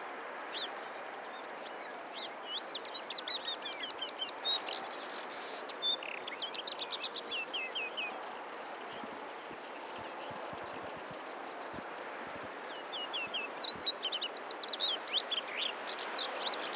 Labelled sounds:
Thekla's Lark (Galerida theklae)
- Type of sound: song